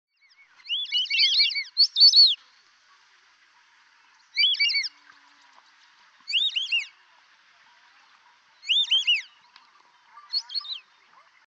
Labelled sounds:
White-faced Whistling Duck (Dendrocygna viduata)
- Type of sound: call
- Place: Eluanata dam, Monduli, Tanzania
- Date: 2019-11-09 08:00